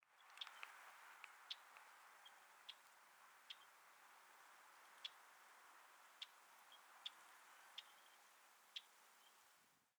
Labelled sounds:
Sulphur-bellied Warbler (Phylloscopus griseolus)
- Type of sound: call
- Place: Zaamin Ultra (near Myk), Zaamin District, Jizzakh Region, Uzbekistan
- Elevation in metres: 2700
- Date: 2021-06-17 15:27